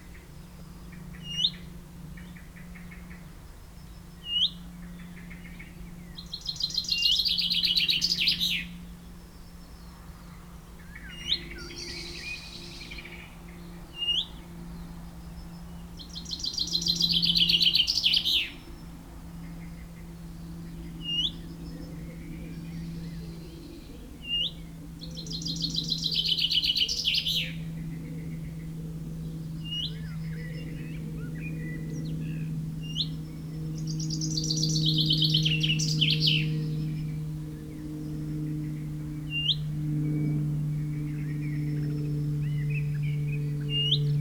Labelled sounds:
Willow Warbler (Phylloscopus trochilus)
- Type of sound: call